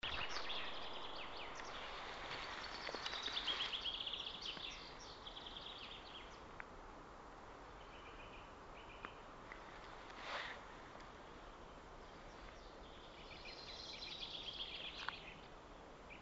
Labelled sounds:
Common Chaffinch (Fringilla coelebs)
- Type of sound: song
- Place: Cheboksary, gorod Cheboksary, Chuvashia, Russian Federation
- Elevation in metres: 170
- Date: 2013-04-15 08:30